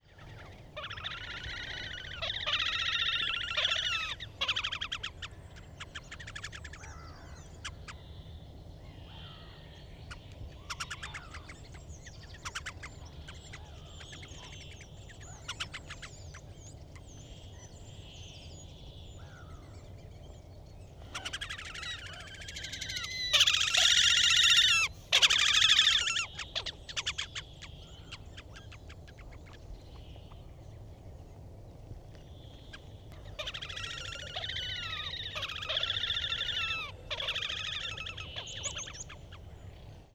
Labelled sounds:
Horned Grebe (Podiceps auritus)
- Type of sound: call
- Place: Obbola, Umeå, Västerbottens län, Sweden
- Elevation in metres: 10
- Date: 2019-05-04 06:00